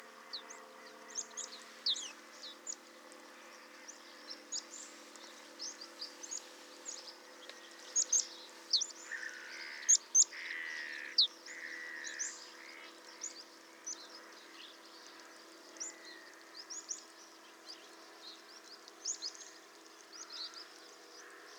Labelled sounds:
Lapland Longspur (Calcarius lapponicus)
- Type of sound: flight call
- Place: Baie d'Authie, France
- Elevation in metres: 0
- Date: 2020-10-18 07:30